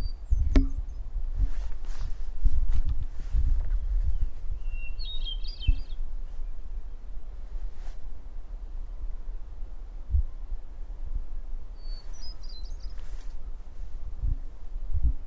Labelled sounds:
Hermit Thrush (Catharus guttatus)
- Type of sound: song